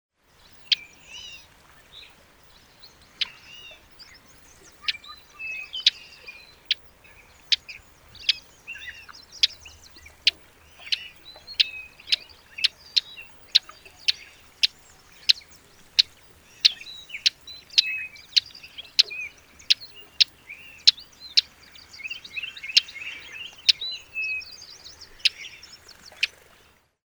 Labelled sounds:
Seaside Sparrow (Ammospiza maritima)
- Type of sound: call
- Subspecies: maritima
- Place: Barn Island Wildlife Management Area, New London Co., Connecticut, United States
- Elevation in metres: 3
- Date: 2010-05-08 9:50